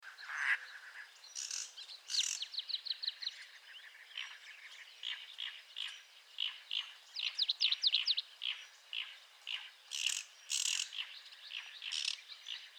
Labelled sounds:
Cactus Wren (Campylorhynchus brunneicapillus)
- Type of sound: call
- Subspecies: couesi
- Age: adult
- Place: Portal, Arizona, United States
- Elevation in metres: 1400
- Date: 2022-07-20 05:17
- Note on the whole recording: calls from one then counter-calling in an A-B pattern, the last few all from A; perched on top of 3-4 m mesquites; before sunrise; others in the background; interval shortened at 1:48; loudest tuck series after 0:30 to end